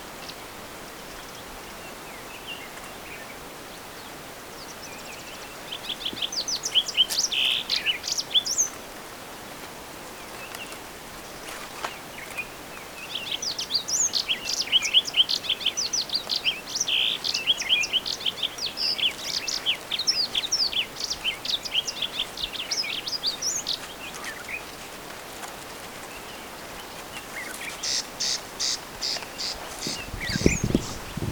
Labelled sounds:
Brimstone Canary (Crithagra sulphurata)
- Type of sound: song